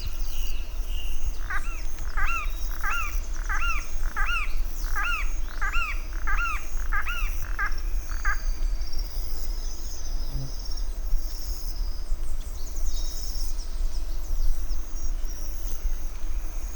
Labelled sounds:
Rio de Janeiro Antbird (Cercomacra brasiliana)
- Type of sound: song
- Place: Macarani, Bahia, Brazil
- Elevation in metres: 400
- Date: 2016-09-29 16:00